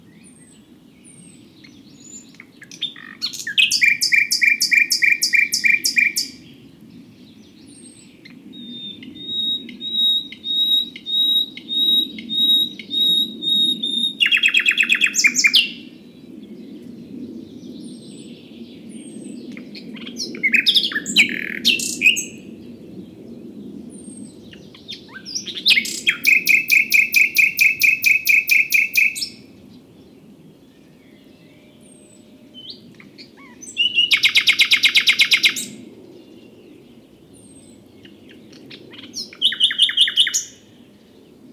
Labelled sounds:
Common Nightingale (Luscinia megarhynchos)
- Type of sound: song
- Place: Gmina Bojanowo (near Gościejewice), Powiat rawicki, Województwo wielkopolskie, Poland
- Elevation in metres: 100
- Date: 2024-04-27 06:06